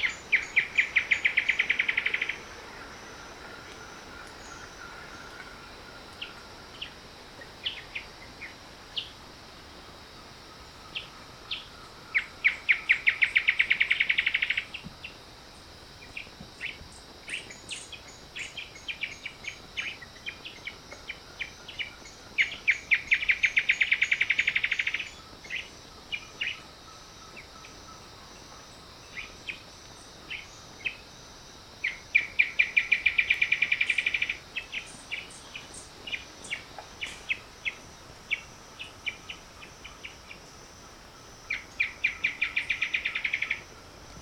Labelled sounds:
Spot-tailed Antwren (Herpsilochmus sticturus)